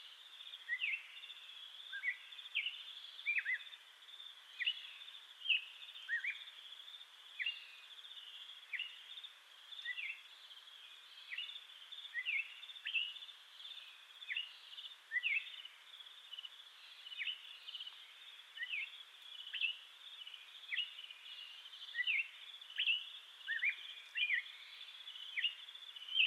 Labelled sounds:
Hepatic Tanager (Piranga hepatica)
- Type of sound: song